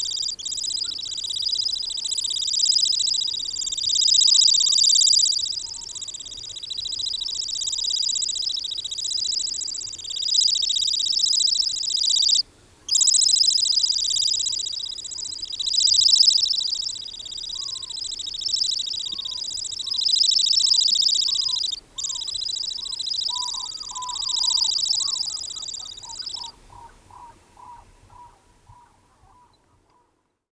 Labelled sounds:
Temminck's Stint (Calidris temminckii)
- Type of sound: song